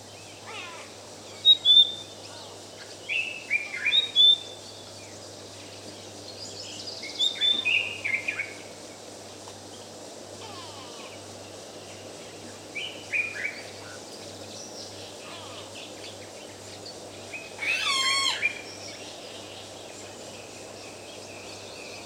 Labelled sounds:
Golden-tailed Woodpecker (Campethera abingoni)
- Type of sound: call